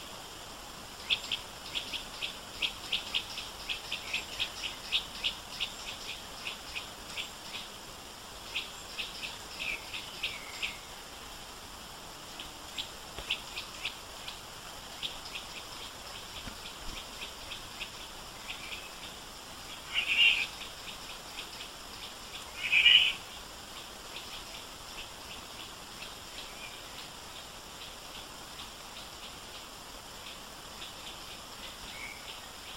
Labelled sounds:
Eurasian Golden Oriole (Oriolus oriolus)
- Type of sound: song